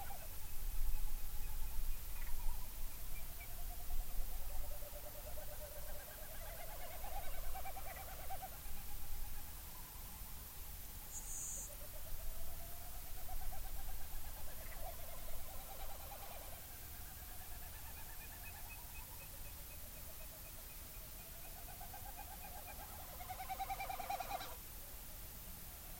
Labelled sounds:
Wilson's Snipe (Gallinago delicata)